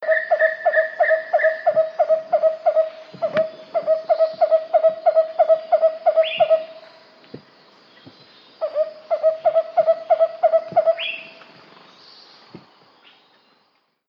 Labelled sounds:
Golden-whiskered Barbet (Psilopogon chrysopogon)
- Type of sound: song
- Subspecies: laetus
- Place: Bentong, Bentong, Pahang, Malaysia
- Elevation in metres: 900
- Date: 2019-07-26 07:00